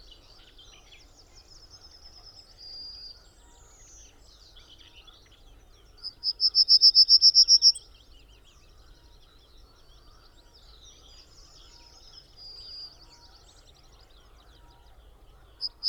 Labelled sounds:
Yellowhammer (Emberiza citrinella)
- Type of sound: song